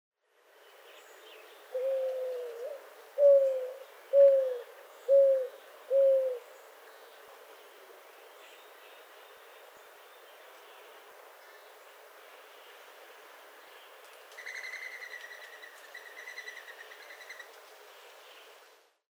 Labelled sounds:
Mourning Dove (Zenaida macroura)
- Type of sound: song, wing sounds in flight
- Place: National Key Deer Refuge, No Name Key, Monroe Co., Florida, United States
- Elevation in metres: 0
- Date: 2013-06-13 09:44